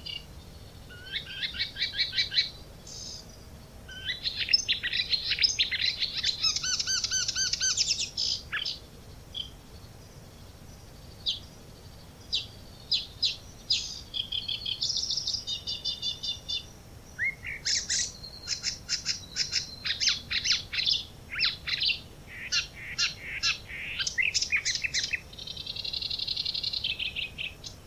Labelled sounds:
Marsh Warbler (Acrocephalus palustris)
- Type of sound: song